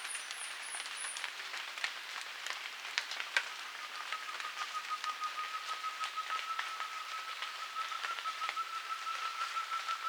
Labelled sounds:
Schwartz's Antthrush (Chamaeza turdina)
- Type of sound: song